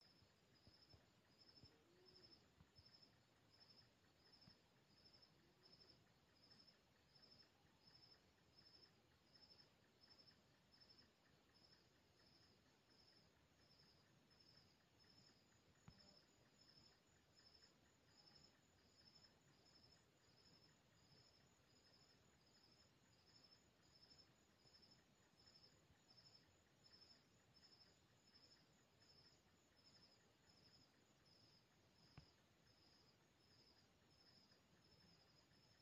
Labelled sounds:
Swamp Nightjar (Caprimulgus natalensis)
- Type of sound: song
- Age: adult
- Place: Seronera, Serengeti, Mara Region, Tanzania
- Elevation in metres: 1500
- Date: 2022-12-05 22:22